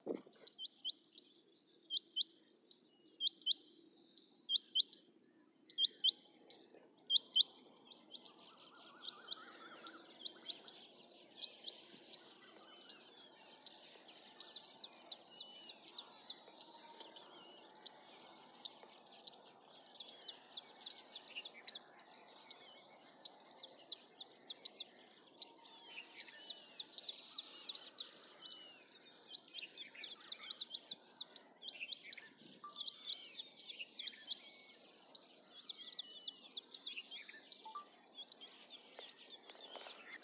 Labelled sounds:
Rain Quail (Coturnix coromandelica)
- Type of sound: song
- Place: Panje, Uran, Raigad, Maharashtra, India
- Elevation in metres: 0
- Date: 2019-07-20 08:30